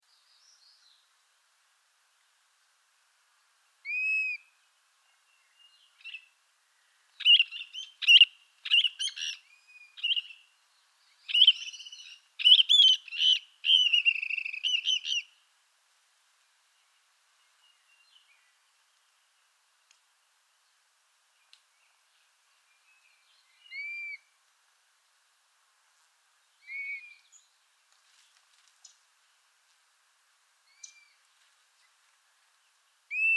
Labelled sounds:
Dusky-capped Flycatcher (Myiarchus tuberculifer)
- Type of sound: call
- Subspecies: olivascens
- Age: adult
- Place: South Fork Cave Creek Canyon, Chiricahua Mountains, Cochise County, Arizona, United States
- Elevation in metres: 1600
- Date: 2020-04-28 08:01
- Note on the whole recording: intense, lengthy interactions, presumably pair formation or maintenance of the pair against an interloper; generally three birds, four at one point, generally one apart as two others chased or were close to each other, interacting vocally; I had to follow them initially, eventually found a center point to circle of their activities as they chased/moved farther away, up to 50 m through the canopy of oaks or the interior of pines, before returning and recomposing the grouping; the bird that was not physically involved, but 'hanging out' watching, was as vocally involved as any, and I focused on it at times, especially when the others got too far away; while much chasing, only occasional physical contact; intervals altered at 0:40, 1:20, 4:54, 22:40 = about 4:28, 23:55 = about 5:43, 25:38 = about 7:26[now divided into two recordings at 18:12]; other recording is XC593547